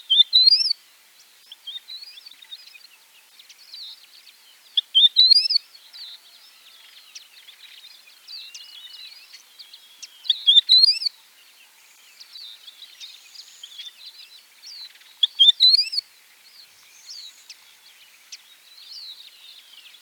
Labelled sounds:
Large-billed Lark (Galerida magnirostris)
- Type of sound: song